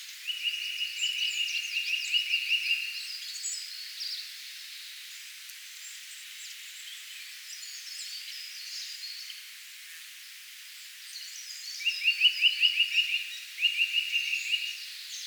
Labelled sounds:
Eurasian Nuthatch (Sitta europaea)
- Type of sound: call
- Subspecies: asiatica
- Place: Baikal Ringing Station, Tankhoy, Irkutsk, Russian Federation
- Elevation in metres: 440
- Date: 2018-06-06 12:38